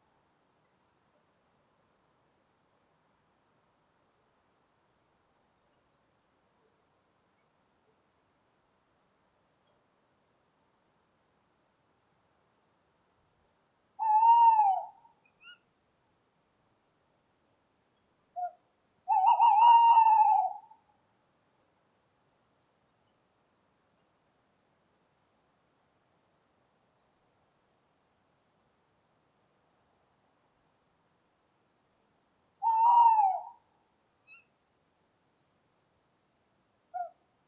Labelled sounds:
Tawny Owl (Strix aluco)